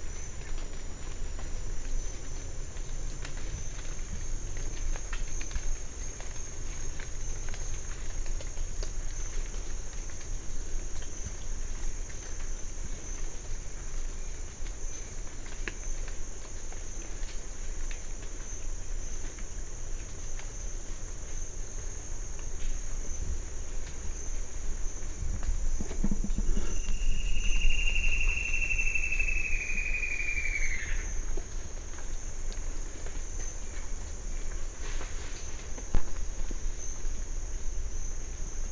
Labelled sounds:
White-browed Antbird (Myrmoborus leucophrys)
- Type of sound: song